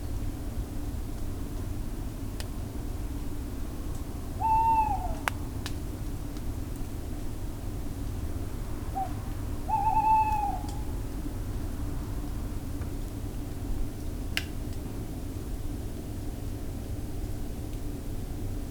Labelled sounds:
Tawny Owl (Strix aluco)
- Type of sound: call